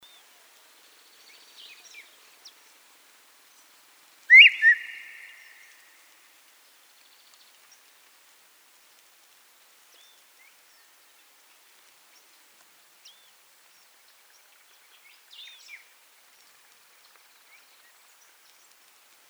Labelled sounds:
Huayco Tinamou (Rhynchotus maculicollis)
- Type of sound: song
- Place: Presa Corani, KM65 Villa Tunari road, dpto. Cochabamba, Bolivia
- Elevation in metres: 3200
- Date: 2016-09-14 09:30
- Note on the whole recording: Song in response to playback from unseen bird around back side of small rise with agricultural fields above treeline